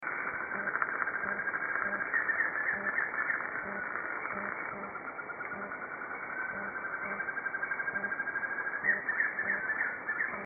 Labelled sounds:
Greyish Mourner (Rhytipterna simplex)
- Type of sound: song
- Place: Ome Ecological Station, Purite River, Amazonas dep. 70 Km N of Leticia, Colombia
- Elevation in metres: 110
- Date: 2009-07-01
- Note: Thamnophilus atrinucha?